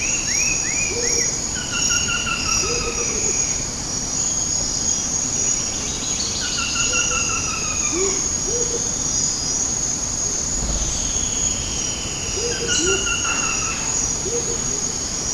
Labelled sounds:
Buff-throated Foliage-gleaner (Automolus ochrolaemus)
- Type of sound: song